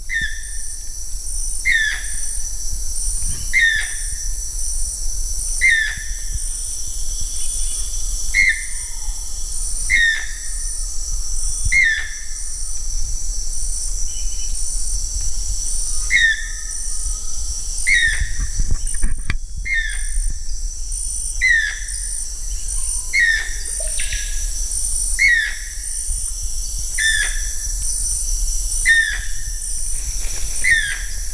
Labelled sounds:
Channel-billed Toucan (Ramphastos vitellinus)
- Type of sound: song
- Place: Tarangaro Waorani community, Ecuador
- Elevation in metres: 400
- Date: 2008-09-23 07:00